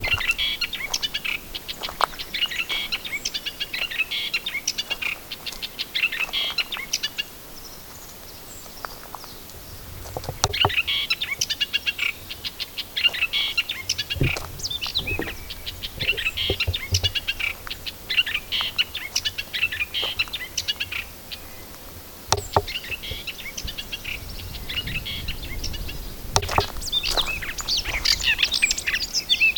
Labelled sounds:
Upcher's Warbler (Hippolais languida)
- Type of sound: song
- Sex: male
- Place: Yahyalı, Kayseri, Turkey
- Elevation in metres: 1300
- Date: 2017-06-17 17:30